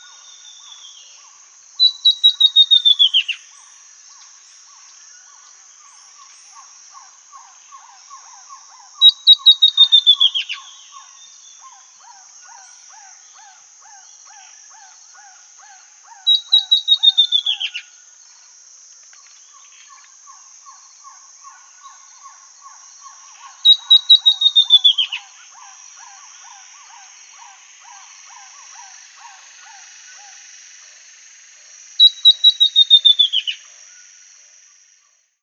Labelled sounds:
Southern Chestnut-tailed Antbird (Sciaphylax hemimelaena)
- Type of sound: song